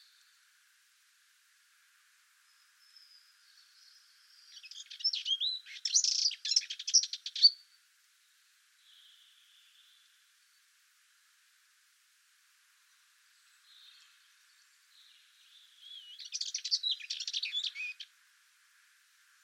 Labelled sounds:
Eastern Subalpine Warbler (Curruca cantillans)
- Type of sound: song